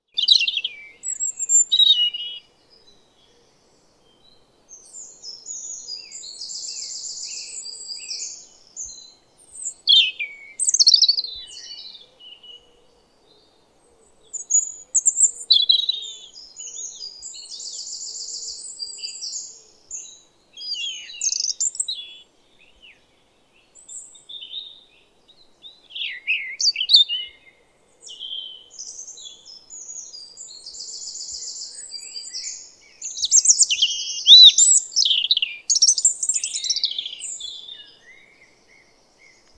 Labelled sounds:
European Robin (Erithacus rubecula)
- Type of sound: song
- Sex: male
- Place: Hattem, Hattem, Gelderland, Netherlands
- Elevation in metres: 20
- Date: 2021-05-11 6:47